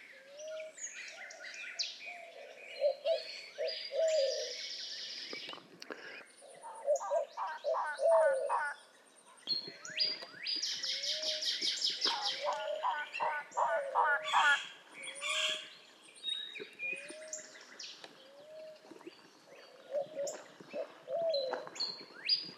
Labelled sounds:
Elegant Trogon (Trogon elegans)
- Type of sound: song